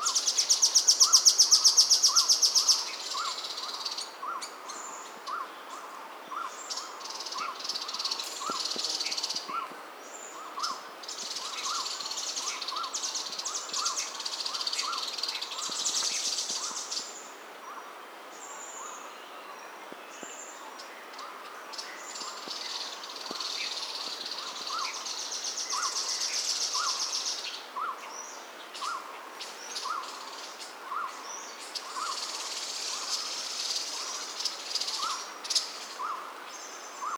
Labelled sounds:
Beautiful Nuthatch (Sitta formosa)
- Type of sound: call